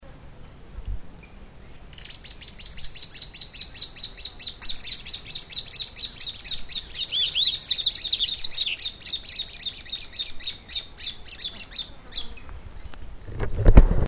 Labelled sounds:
Little Thornbird (Phacellodomus sibilatrix)
- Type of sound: song
- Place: Aeropuerto de Villa Reynolds, Mercedes, San Luis, Argentina
- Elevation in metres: 200
- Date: 2012-02-08